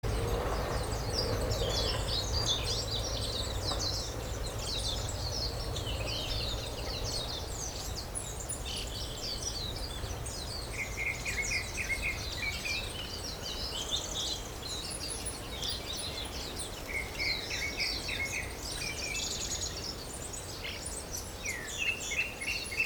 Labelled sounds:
Chestnut-flanked White-eye (Zosterops erythropleurus)
- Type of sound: call, song
- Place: Khasanskiy rayon, Primorskiy kray, Russian Federation
- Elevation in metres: 130
- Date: 2016-05-18 09:00